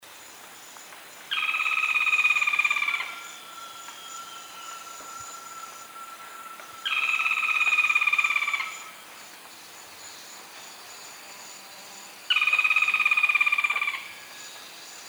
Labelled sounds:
Olive-backed Foliage-gleaner (Automolus infuscatus)
- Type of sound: song
- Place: Rio Chandless, Parque Estadual Chandless, Manoel Urbano, Acre, Brazil
- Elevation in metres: 180
- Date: 2008-02-16 7:20